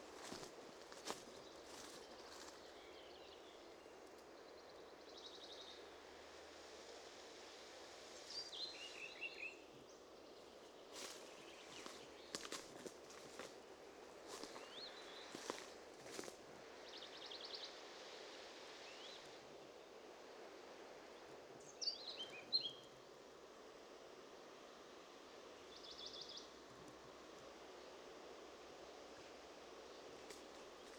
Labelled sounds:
European Pied Flycatcher (Ficedula hypoleuca)
- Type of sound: song